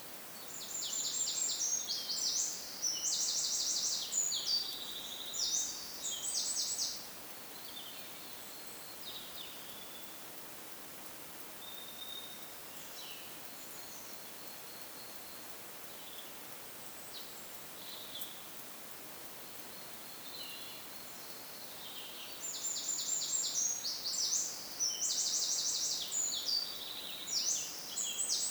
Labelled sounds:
Eurasian Wren (Troglodytes troglodytes)
- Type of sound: song
- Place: Ville-d'Avray, Hauts-de-Seine, Île-de-France, France
- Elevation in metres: 130
- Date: 2020-04-27 06:00